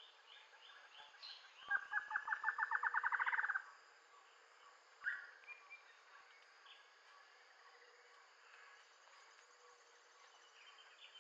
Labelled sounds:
Bolivian Slaty Antshrike (Thamnophilus sticturus)
- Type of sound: song